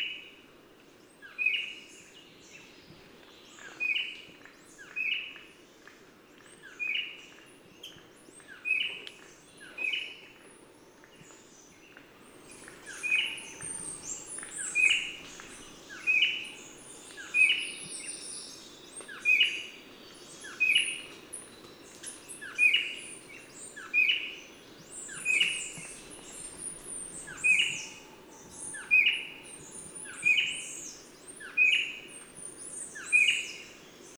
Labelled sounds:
Horned Guan (Oreophasis derbianus)